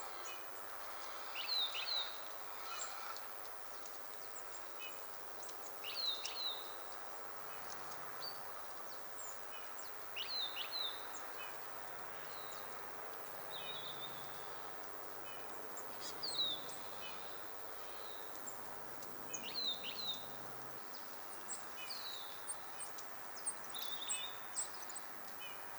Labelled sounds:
Pine Grosbeak (Pinicola enucleator)
- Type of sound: call, flight call
- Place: Hov, Uppsala, Uppsala län, Sweden
- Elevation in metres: 30
- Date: 2019-10-29 11:30